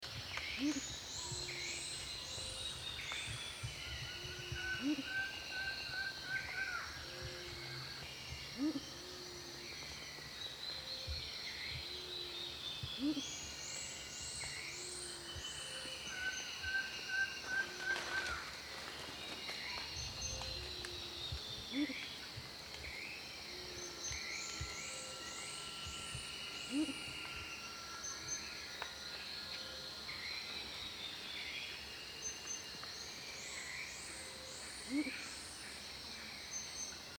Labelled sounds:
Amazonian Motmot (Momotus momota)
- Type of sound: call
- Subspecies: cametensis
- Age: adult
- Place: Parauapebas, Pará, Brazil
- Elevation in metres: 500
- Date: 2020-10-13 06:30